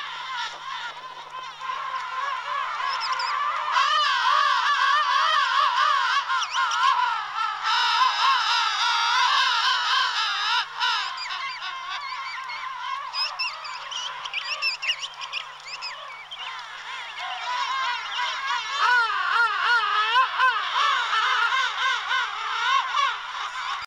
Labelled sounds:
King Penguin (Aptenodytes patagonicus)
- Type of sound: colony